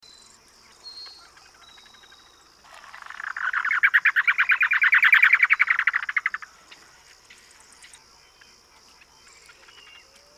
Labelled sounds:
Chotoy Spinetail (Schoeniophylax phryganophilus)
- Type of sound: song
- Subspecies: phryganophilus
- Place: Pousada Piuval, Transpantaneira km 12, MT, Brazil
- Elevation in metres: 120
- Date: 2012-10-12 08:40
- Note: natural vocalization; song duet from a pair of birds perched near the top of a medium sized tree in the middle of fairly open savanna